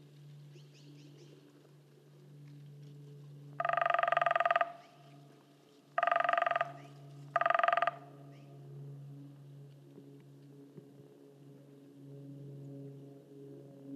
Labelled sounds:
Arizona Woodpecker (Leuconotopicus arizonae)
- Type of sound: drumming